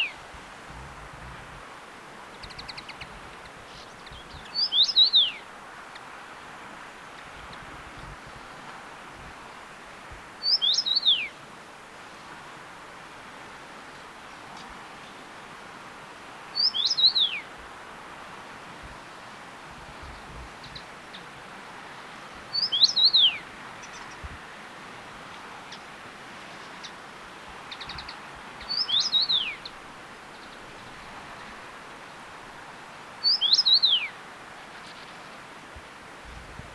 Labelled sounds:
Common Rosefinch (Carpodacus erythrinus)
- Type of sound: song